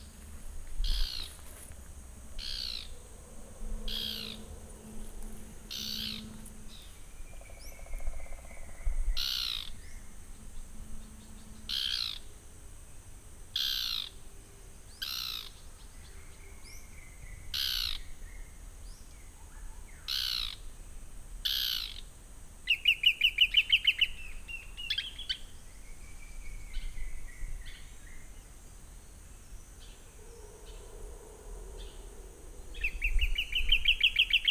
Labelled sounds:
Dusky Antbird (Cercomacroides tyrannina)
- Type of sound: call, song
- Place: Metetí, Darién, Panama
- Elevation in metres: 50
- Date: 2017-05-24 07:48
- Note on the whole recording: A male and a female calling back and forth with another male. I was about 3 m from the pair and about 6 m from the individual male. These are the same males as in XC372769. Recording starts with churring from the pair, then the male singing his clicky, 2-element song (e.g., 0:22), joined by the female with her clear, 1-element song (e.g., 0:24)